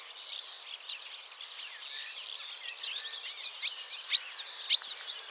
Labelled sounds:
Barn Swallow (Hirundo rustica)
- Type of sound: flight call
- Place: Davron, Yvelines, Île-de-France, France
- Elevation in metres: 110
- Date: 2020-05-04 07:00